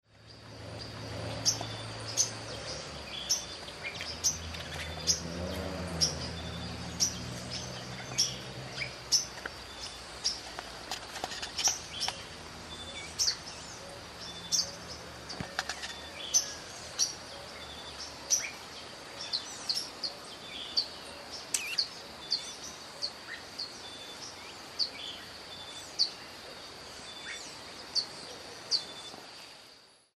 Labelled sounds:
Silver-beaked Tanager (Ramphocelus carbo)
- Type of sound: call
- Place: Sucúa, Morona Santiago, Ecuador
- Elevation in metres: 850
- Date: 2018-09-22 06:30